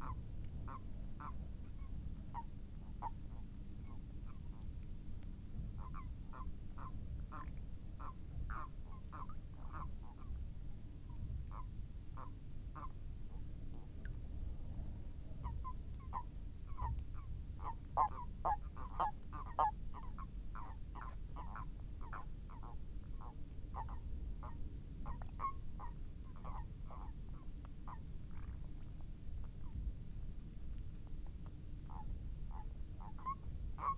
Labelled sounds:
Common Toad (Bufo bufo)
- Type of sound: advertisement call